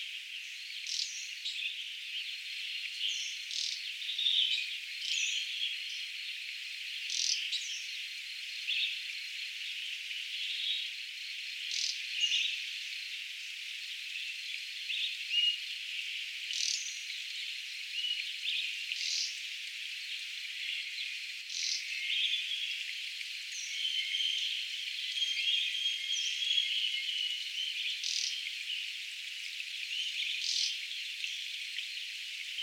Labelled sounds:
Taiga Flycatcher (Ficedula albicilla)
- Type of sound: call